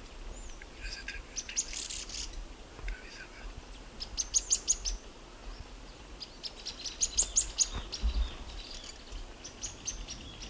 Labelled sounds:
Streaked Xenops (Xenops rutilans)